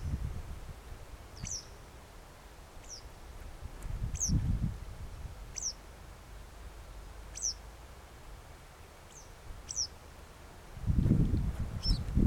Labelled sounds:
Eastern Yellow Wagtail (Motacilla tschutschensis)